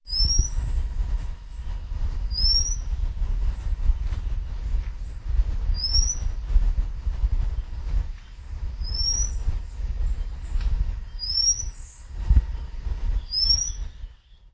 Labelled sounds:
Olive-capped Flowerpecker (Dicaeum nigrilore)
- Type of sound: call
- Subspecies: nigrilore
- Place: Mount Apo, Davao City, Davao del Sur, Davao Region, Philippines
- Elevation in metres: 1500
- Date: 2014-03-04 11:00
- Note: Three birds seen feeding on a flowering shrub